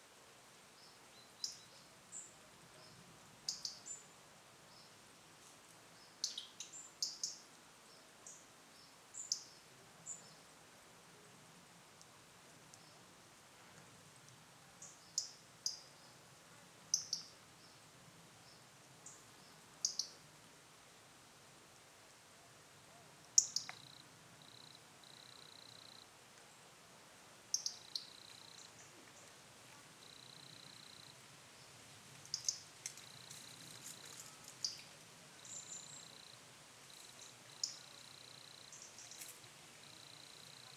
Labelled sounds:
European Robin (Erithacus rubecula)
- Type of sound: call